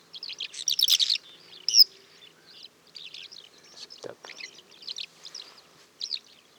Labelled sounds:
Eurasian Skylark (Alauda arvensis)
- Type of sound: call, flight call
- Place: Baie d'Authie, France
- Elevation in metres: 0
- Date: 2020-10-18 07:30